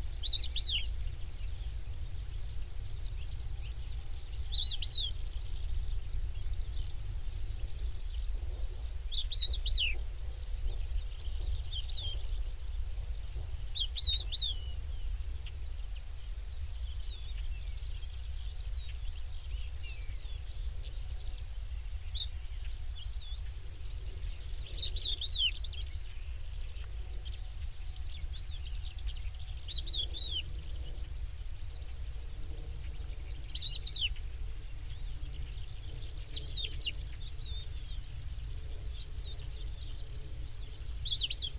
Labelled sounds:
Crested Lark (Galerida cristata)